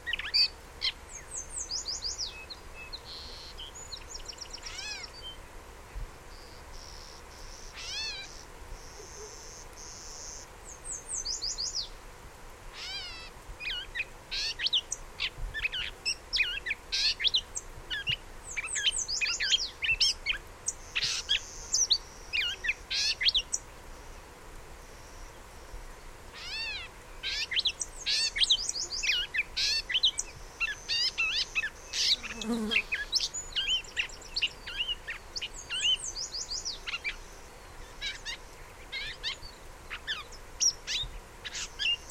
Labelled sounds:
Grey Catbird (Dumetella carolinensis)
- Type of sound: song